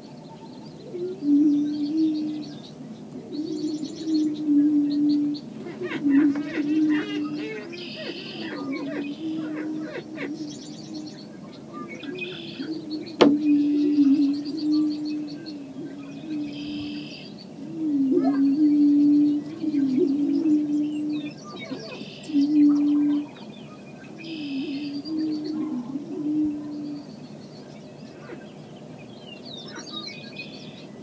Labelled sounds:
Greater Prairie Chicken (Tympanuchus cupido)
- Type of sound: song